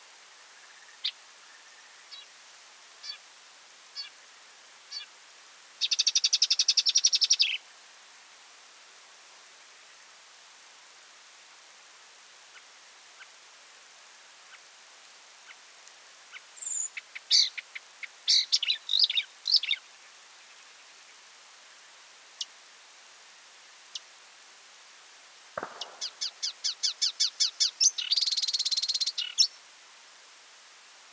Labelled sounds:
Marsh Warbler (Acrocephalus palustris)
- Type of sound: song